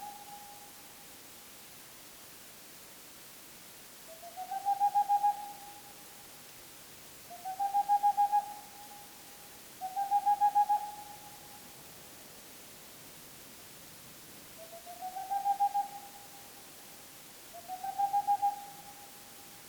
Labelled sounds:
Boreal Owl (Aegolius funereus)
- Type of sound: song